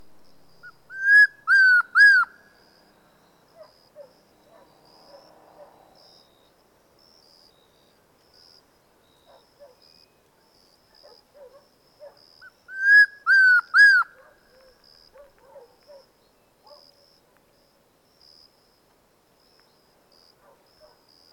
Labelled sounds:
Chestnut-crowned Antpitta (Grallaria ruficapilla)
- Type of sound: song
- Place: Balsas (near Collonce), Chachapoyas, Amazonas, Peru
- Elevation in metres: 2800
- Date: 2016-10-19 17:00